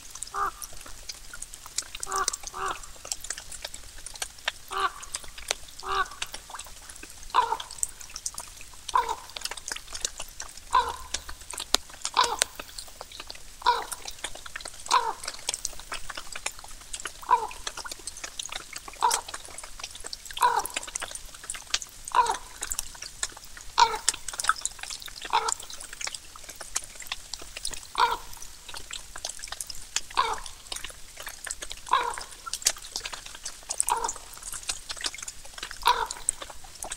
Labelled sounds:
Northern Raven (Corvus corax)
- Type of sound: call